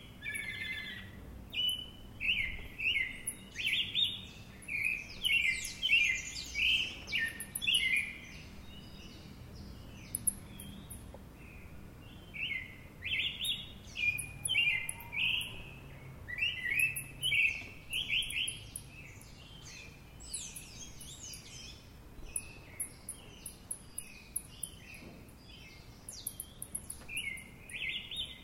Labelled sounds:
Black-billed Thrush (Turdus ignobilis)
- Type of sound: dawn song